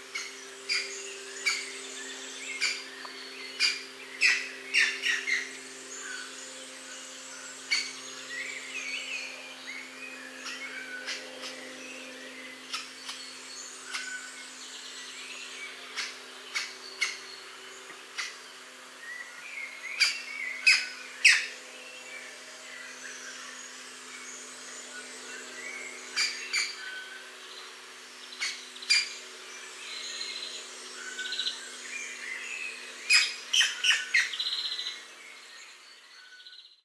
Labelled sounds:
European Green Woodpecker (Picus viridis)
- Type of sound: begging call